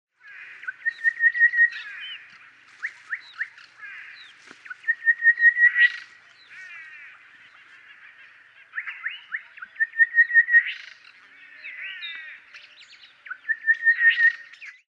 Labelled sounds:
Orange-breasted Bushshrike (Chlorophoneus sulfureopectus)